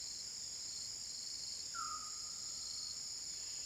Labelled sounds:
Blue-rumped Pitta (Hydrornis soror)
- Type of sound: call
- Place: Nonggang Natural Reserve, Guangxi, China
- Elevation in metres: 420
- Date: 2023-08-02 18:30